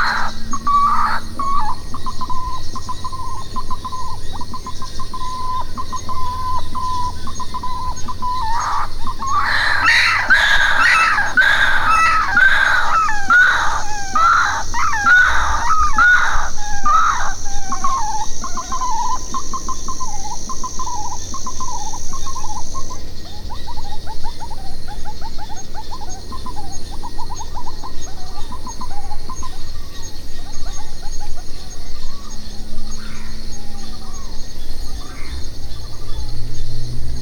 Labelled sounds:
Pale-vented Bush-hen (Amaurornis moluccana)
- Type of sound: duet